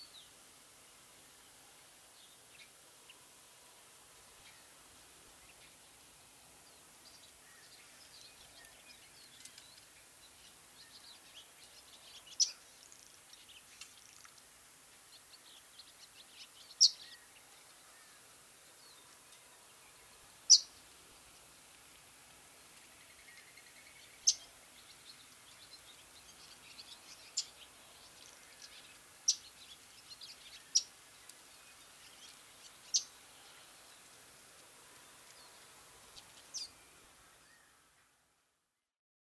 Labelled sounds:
Verdin (Auriparus flaviceps)